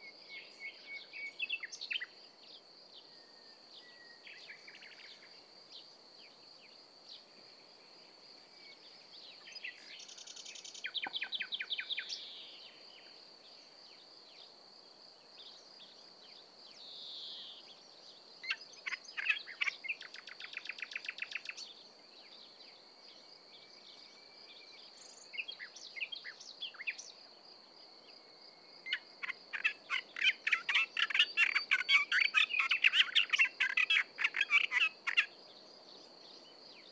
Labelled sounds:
Olive-tree Warbler (Hippolais olivetorum)
- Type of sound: song